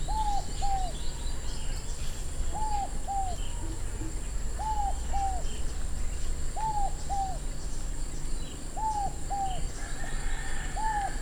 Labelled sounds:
Inca Dove (Columbina inca)
- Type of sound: song
- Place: Pijijiapan, Chiapas, Mexico
- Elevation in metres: 0
- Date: 2017-09-06 12:30